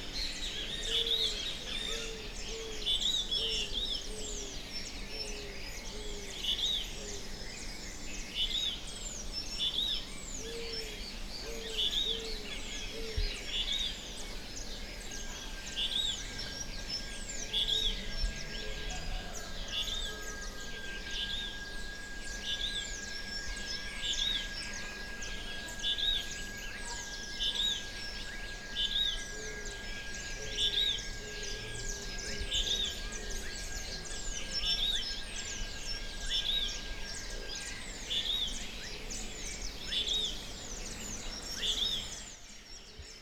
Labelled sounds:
Yellow-bellied Elaenia (Elaenia flavogaster)
- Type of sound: dawn song